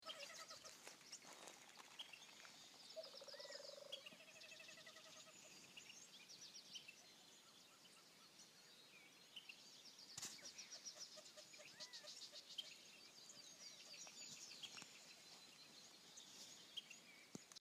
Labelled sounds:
Lesser Nighthawk (Chordeiles acutipennis)
- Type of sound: call, flight call
- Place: Parker, La Paz County, Arizona, United States
- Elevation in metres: 150
- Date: 2015-05-05 05:30
- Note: This was a pair that was flushed and then flew around me vocalizing. Desert edge of large tract of cottonwood-willow riparian